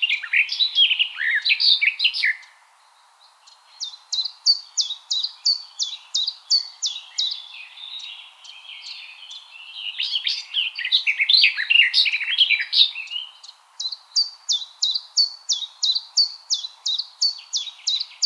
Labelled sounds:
Garden Warbler (Sylvia borin)
- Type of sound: song